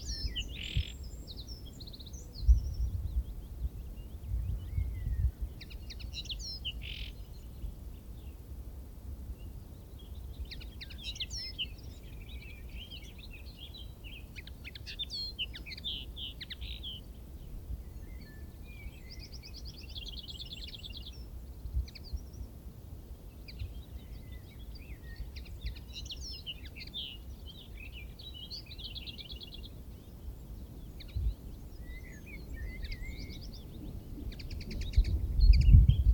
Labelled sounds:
Common Linnet (Linaria cannabina)
- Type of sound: song